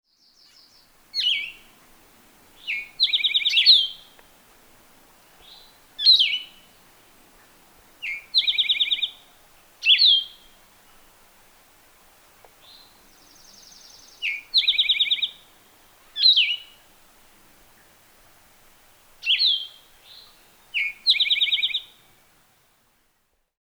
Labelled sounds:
Blue-headed Vireo (Vireo solitarius)
- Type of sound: canto/chamado
- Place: Pisgah NF - Max Patch Mountain, United States
- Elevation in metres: 1400
- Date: 2019-04-23 09:50